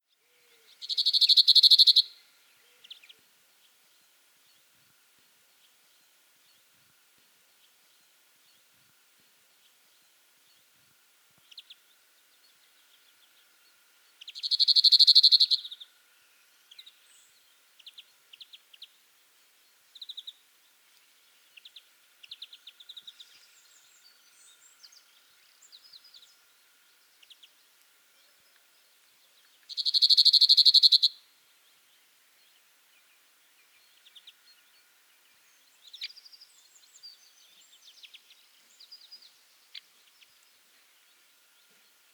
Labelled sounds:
Cirl Bunting (Emberiza cirlus)
- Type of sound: song
- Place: Plouhinec, France
- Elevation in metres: 1
- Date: 2012-07-19